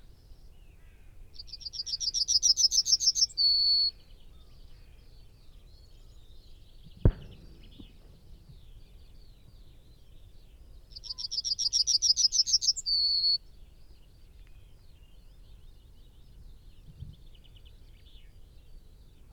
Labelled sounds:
Yellowhammer (Emberiza citrinella)
- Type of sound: song